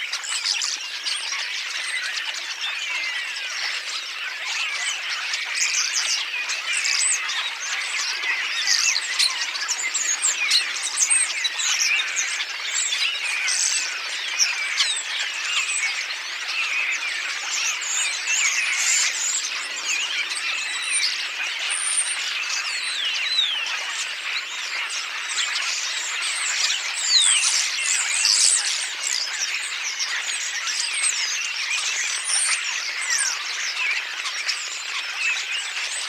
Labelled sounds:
Common Starling (Sturnus vulgaris)
- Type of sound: calls in a group of 200